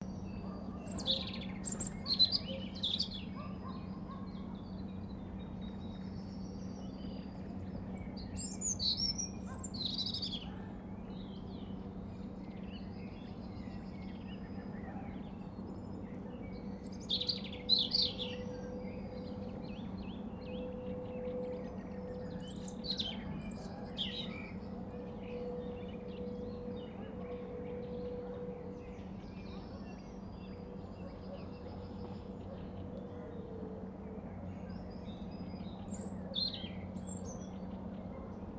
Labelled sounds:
European Robin (Erithacus rubecula)
- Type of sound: song
- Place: Mykolaiv, Mykolaivs'kyi district, L'vivs'ka oblast, Ukraine
- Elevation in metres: 280
- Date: 2023-05-08 20:30